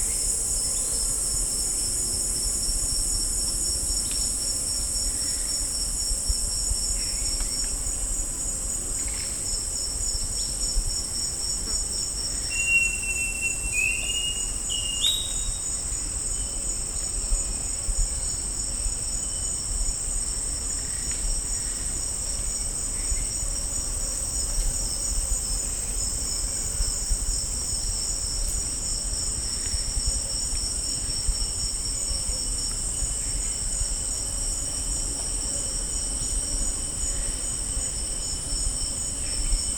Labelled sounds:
Brown-winged Schiffornis (Schiffornis turdina)
- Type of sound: song